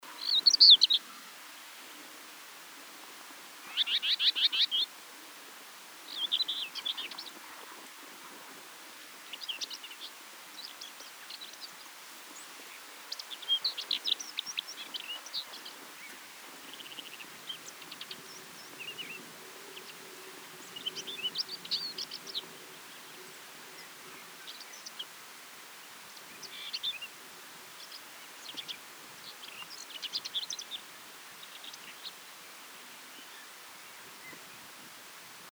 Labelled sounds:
Common Whitethroat (Curruca communis)
- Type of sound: song
- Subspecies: volgensis
- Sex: male
- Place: Cisna, Bieszczady County, Podkarpackie Voivodeship, Poland
- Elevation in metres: 1200
- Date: 2013-05-30 20:13
- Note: Quite late song in the evening, probably because more light on the high elevation in this one from the highermost in Bieszczady Mountains location, on the beginning on the top of Red Raspberry shrub (Rubus idaeus) and from 0:09.000 - bellow "canopy" (80cm high) probably near the nest. Subspecies probable